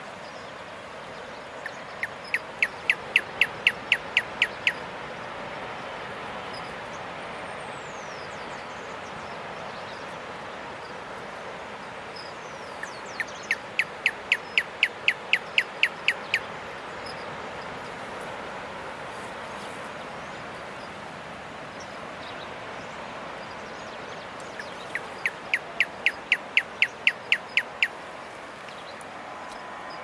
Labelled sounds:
Elegant Crescentchest (Melanopareia elegans)
- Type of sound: song
- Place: Ayampe south end, Santa Elena Province, Ecuador
- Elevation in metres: 60
- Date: 2021-12-21 09:00